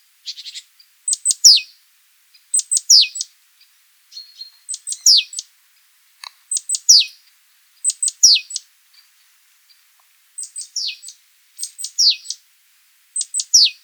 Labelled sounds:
Great Tit (Parus major)
- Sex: female, male
- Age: adult
- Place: Most Imienia św. Kingi (near Stary Sącz), nowosądecki, Małopolskie, Poland
- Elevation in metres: 300
- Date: 2021-03-10 12:00